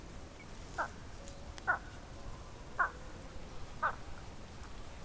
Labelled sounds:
Squacco Heron (Ardeola ralloides)
- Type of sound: alarm call
- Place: Hortobágy, Balmazújváros District, Hajdú-Bihar, Hungary
- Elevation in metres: 90
- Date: 2021-09-03 17:30